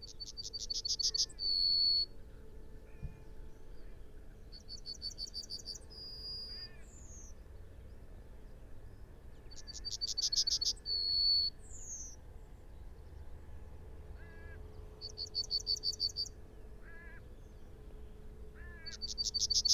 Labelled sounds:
Yellowhammer (Emberiza citrinella)